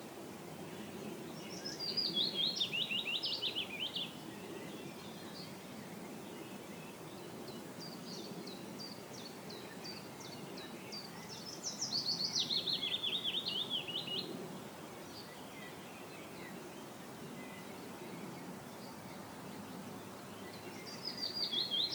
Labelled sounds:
Willow Warbler (Phylloscopus trochilus)
- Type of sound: song
- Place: Bobingen / Schwettinger -in Bayern, Germany
- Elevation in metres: 500
- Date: 2019-05-16 09:00
- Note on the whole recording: in the edge of a little heath...in dense bushes and trees - mixed forest and farm fields are 200 m away. -- sound was trapped . ..for 1,45,00 hours, between 07,30 to 09,15 h MEZ. -weather was fine with low wind. Place: (( KUSApoleSum1TRIrePilariIN-nr12Aheath34-02 )) ....(( SANKTU-Hege!! )) recorded with old brave ' Tascam DR 08 ' ...fastened 1 m above ground